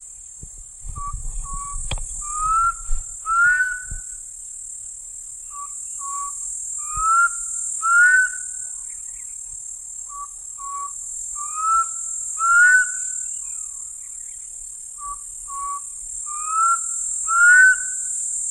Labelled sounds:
Black Cuckoo (Cuculus clamosus)
- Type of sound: call
- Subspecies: clamosus
- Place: Thabazimbi, Bosveld, Limpopo, South Africa
- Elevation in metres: 1000
- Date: 2014-11-29 07:50